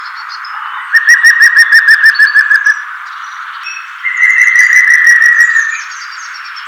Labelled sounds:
European Green Woodpecker (Picus viridis)
- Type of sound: song
- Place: Buchs, Werdenberg, Sankt Gallen, Switzerland
- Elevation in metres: 460
- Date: 2020-03-10 08:00